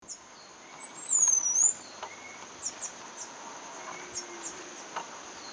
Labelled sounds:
Purplish-mantled Tanager (Iridosornis porphyrocephalus)
- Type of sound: song
- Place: Vereda La Linea, Apia, Risaralda, Colombia
- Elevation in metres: 2100
- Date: 2013-07-18 09:30